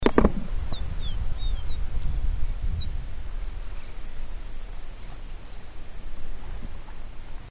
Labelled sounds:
Rufous-rumped Seedeater (Sporophila hypochroma)
- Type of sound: song
- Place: Estancia La Norma II, Alejandra, Santa Fe, Argentina
- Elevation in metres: 40
- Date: 2012-03-04
- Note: Individual 3